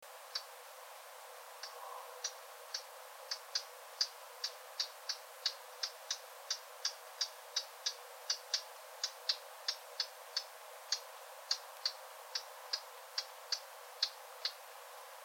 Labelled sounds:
Eurasian Blackcap (Sylvia atricapilla)
- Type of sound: alarm call
- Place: Bobingen / Schwettinger -in Bayern, Germany
- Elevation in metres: 516
- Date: 2018-09-05